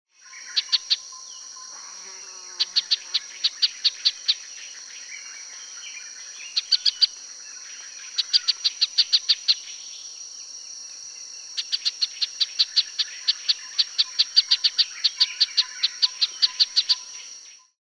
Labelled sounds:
Amethyst Sunbird (Chalcomitra amethystina)
- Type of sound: call
- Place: Mad Man's crossing, Jimbe drainage, North-western province, Zambia
- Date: 2019-09-23 07:00